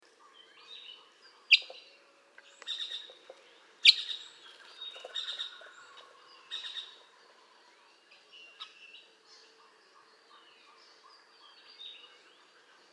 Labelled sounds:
Streak-backed Oriole (Icterus pustulatus)
- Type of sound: call, song
- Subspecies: microstictus
- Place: Tecuitata (pueblo), Nayarit, Mexico
- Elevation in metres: 500
- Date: 2019-04-28 08:19
- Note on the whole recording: sharp chert calls, rattles, two day songs from several birds in the canopy